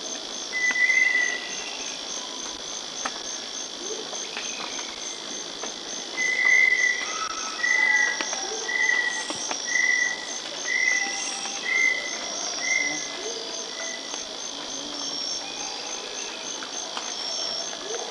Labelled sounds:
Little Tinamou (Crypturellus soui)
- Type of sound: song